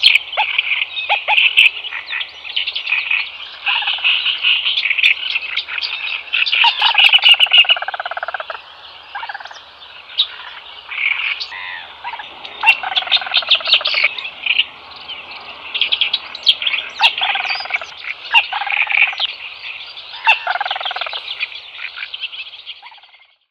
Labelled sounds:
Little Crake (Zapornia parva)
- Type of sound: song